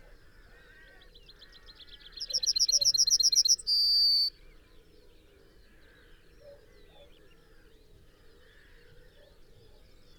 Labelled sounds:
Yellowhammer (Emberiza citrinella)
- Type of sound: song